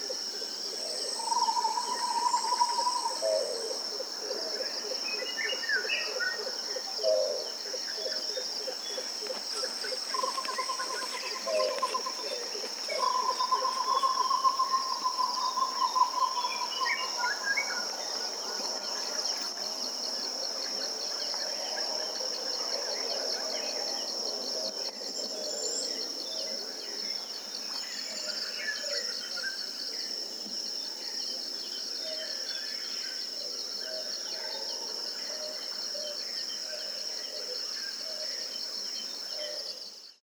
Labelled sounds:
Great Blue Turaco (Corythaeola cristata)